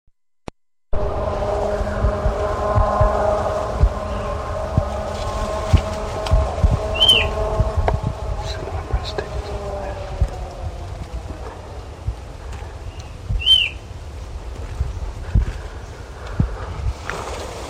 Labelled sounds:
Ochre-fronted Antpitta (Grallaricula ochraceifrons)
- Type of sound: song
- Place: ACP Abra Patricia-Alto Nieva, San Martín, Peru
- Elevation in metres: 1860
- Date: 2007-10-06